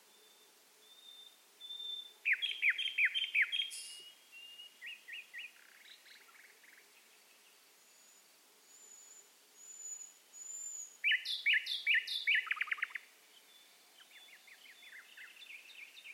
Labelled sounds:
Common Nightingale (Luscinia megarhynchos)
- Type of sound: song